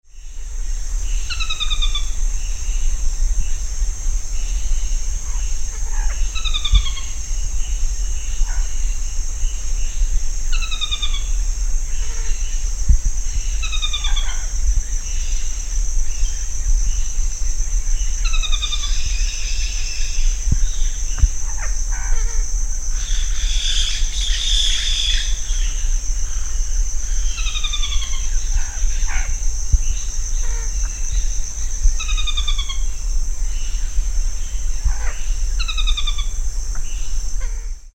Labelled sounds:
Rufous Twistwing (Cnipodectes superrufus)
- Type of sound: call
- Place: ARCC, Madre de Dios, Peru
- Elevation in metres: 150
- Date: 2009-07-29 16:00
- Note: After playback. Not seen (extremely frustratingly!). ID based on Andrew's XC40226. Any opinions welcome!